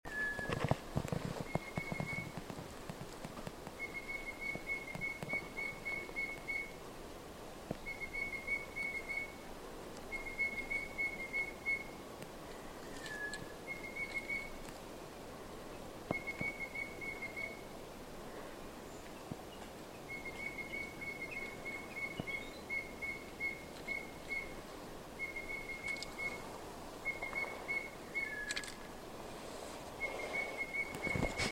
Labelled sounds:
Black-capped Robin (Heteromyias armiti)
- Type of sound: call
- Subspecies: rothschildi
- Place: Bailey bridge, below Tari Gap, Southern Highlands, Papua New Guinea
- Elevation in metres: 2500
- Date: 2014-04-23 10:00
- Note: Playback with these things is hopeless, they just get spooked, we had a glimpse only of the bird; nice Black Pitohui in the background. Not sure which subspecies is here, maybe centralis? Worth recording as many as possible given potential species-level taxonomic differences between the various subspecies